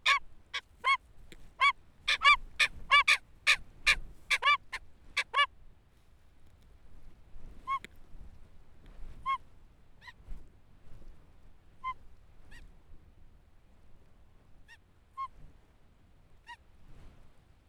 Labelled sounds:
Brown Skua (Stercorarius antarcticus)